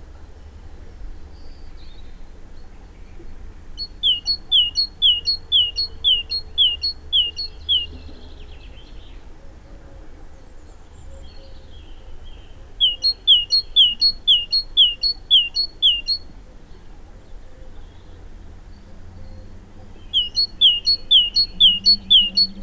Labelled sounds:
Great Tit (Parus major)
- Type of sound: song